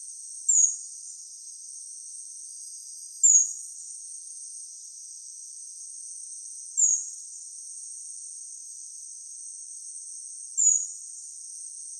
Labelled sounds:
Papuan Dwarf Kingfisher (Ceyx solitarius)
- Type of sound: call
- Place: Nimbokrang, Papua, Indonesia
- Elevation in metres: 70
- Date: 2017-09-22 07:30